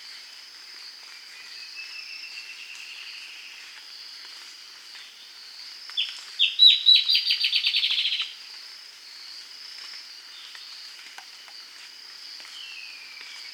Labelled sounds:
Striated Antbird (Drymophila devillei)
- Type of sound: song